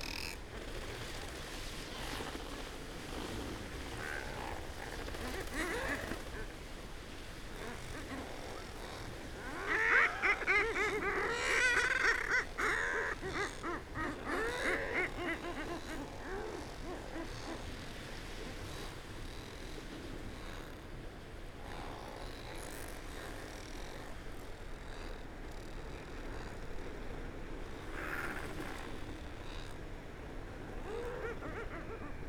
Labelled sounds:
Razorbill (Alca torda)
- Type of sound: call